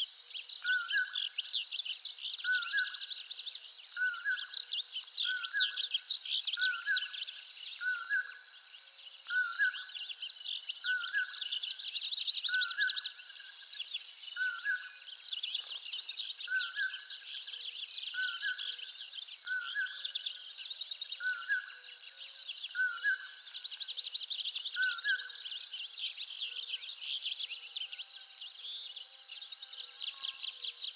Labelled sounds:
Common Poorwill (Phalaenoptilus nuttallii)